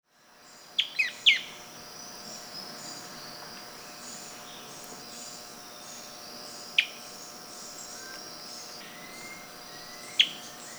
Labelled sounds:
Serra do Mar Tyrant-Manakin (Neopelma chrysolophum)
- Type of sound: canto
- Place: Parque Estadual de Intervales, Brazil
- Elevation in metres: 950
- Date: 2018-01-28 07:30